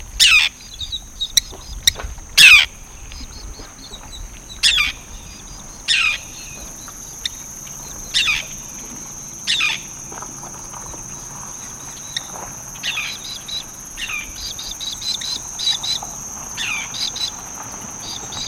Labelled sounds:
Forster's Tern (Sterna forsteri)
- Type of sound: call
- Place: Mouth of the Tchefuncte River, St. Tammany Parish, Louisiana, United States
- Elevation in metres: 0
- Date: 2016-08-07 07:00